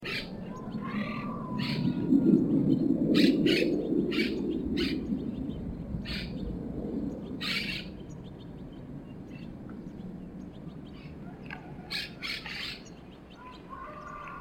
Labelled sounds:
Monk Parakeet (Myiopsitta monachus)
- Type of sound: call
- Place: Delta del Llobregat, Barcelona, Spain
- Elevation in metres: 0
- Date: 2018-08-12 10:00
- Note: A flock of birds calling from vegetation beside a river